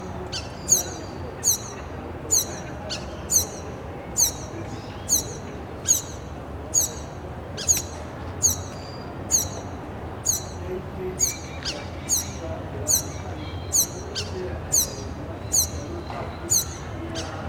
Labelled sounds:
Bronzed Cowbird (Molothrus aeneus)
- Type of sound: call
- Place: Universidad Michoacana university campus, Morelia, Mexico
- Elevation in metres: 1900
- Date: 2011-05-12